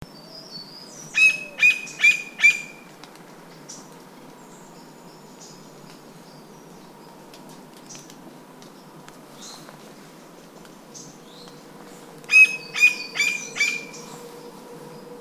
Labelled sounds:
Blond-crested Woodpecker (Celeus flavescens)
- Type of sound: song
- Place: Angatuba, São Paulo, Brazil
- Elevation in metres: 600
- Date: 2016-06-16 06:30